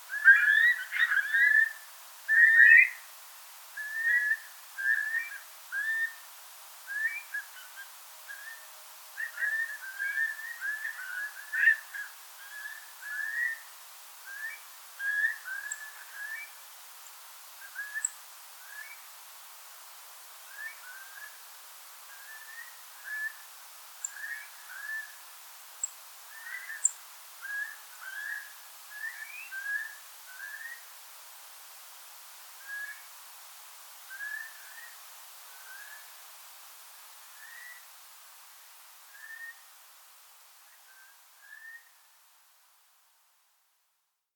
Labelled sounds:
Eurasian Curlew (Numenius arquata)
- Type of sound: flight call